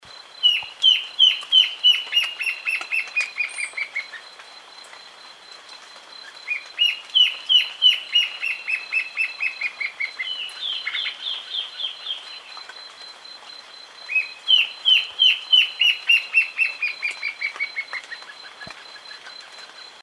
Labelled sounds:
Parker's Antbird (Cercomacroides parkeri)
- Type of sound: song
- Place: RNA Reinita Cielo Azul, Colombia
- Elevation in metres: 1800
- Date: 2014-02-25